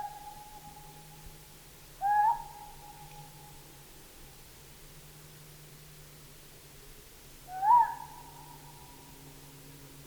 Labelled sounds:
Boreal Owl (Aegolius funereus)